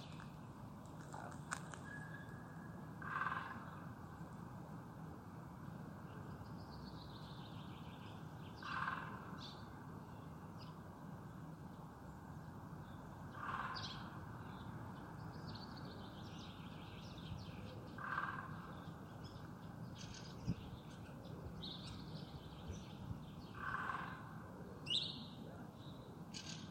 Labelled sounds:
Great Spotted Woodpecker (Dendrocopos major)
- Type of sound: drumming